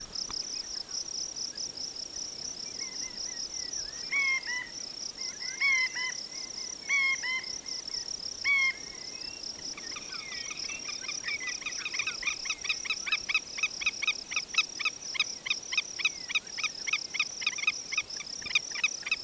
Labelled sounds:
Willet (Tringa semipalmata)
- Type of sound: alarm call, call
- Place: North Gypsy Basin Rd, Teton County, Montana, United States
- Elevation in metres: 1300
- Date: 2017-06-10 11:53